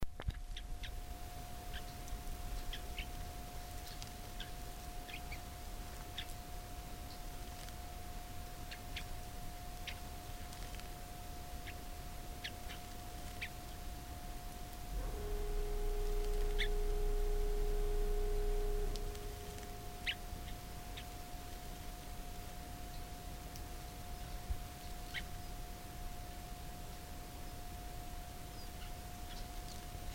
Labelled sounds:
Grey-crowned Rosy Finch (Leucosticte tephrocotis)
- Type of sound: call
- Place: Kevin Rim, Toole County, Montana, United States
- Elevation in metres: 1200
- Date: 2014-12-04 11:24